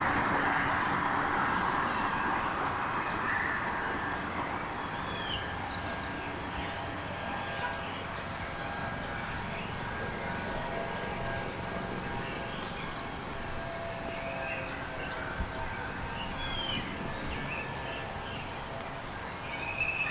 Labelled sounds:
Cape May Warbler (Setophaga tigrina)
- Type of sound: song
- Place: Knoxville, Tennessee, United States
- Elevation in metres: 300
- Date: 2014-05-02 08:30